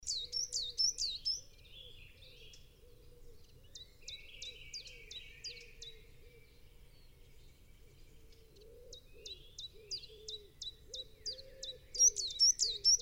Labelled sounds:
Coal Tit (Periparus ater)
- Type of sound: song
- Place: Great Britain, Northumberland, England, United Kingdom
- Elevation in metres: 100
- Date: 2021-05-17 07:05
- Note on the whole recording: Chiffchaff is almost as prominent in recording